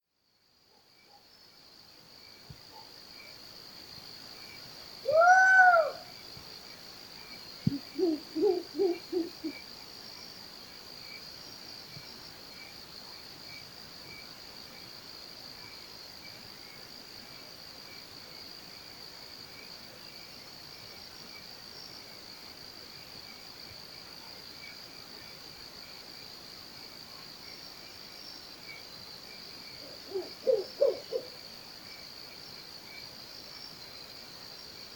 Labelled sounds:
Mottled Owl (Strix virgata)
- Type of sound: call, song
- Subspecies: borelliana
- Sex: female, male
- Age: adult
- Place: Complejo Don Rodolfo, departamento Candelaria, Misiones, Argentina
- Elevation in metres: 260
- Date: 2021-07-08 20:30
- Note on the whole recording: Una Pareja vocalizando desde el borde de selva. El área del registro se constituye en un ambiente de selvas en galería y mogotes, dentro de una gran superficie de campos